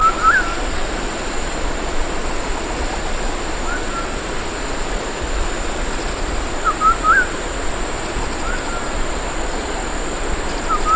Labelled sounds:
Streak-breasted Scimitar Babbler (Pomatorhinus ruficollis)
- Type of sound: song
- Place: Guangdong province, Nan Kun Shan, China
- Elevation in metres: 550
- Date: 2011-07-02